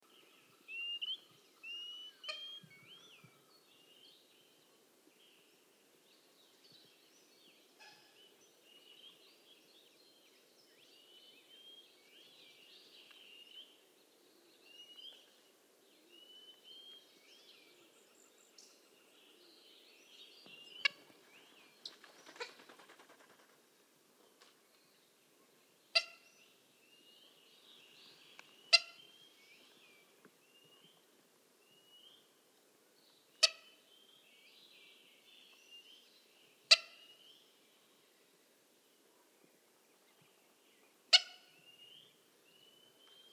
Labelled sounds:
Cooper's Hawk (Accipiter cooperii)
- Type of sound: call
- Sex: female
- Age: adult
- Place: West Turkey Creek, Chiricahua Mtns, Cochise County, Arizona, United States
- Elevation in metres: 2000
- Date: 2020-07-01 06:54
- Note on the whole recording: adult female calling while eating something I couldn't make out; "female" because another adult came in and perched two trees away and looked smaller; medium height in conifers; the male only called twice early on, perhaps only once on mic, the rest by the female; moved to a more distant perch at the end; best after 1:40; includes both short barking calls and longer series of notes